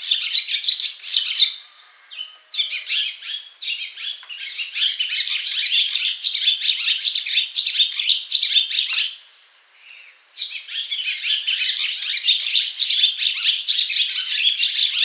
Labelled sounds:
Barn Swallow (Hirundo rustica)
- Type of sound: song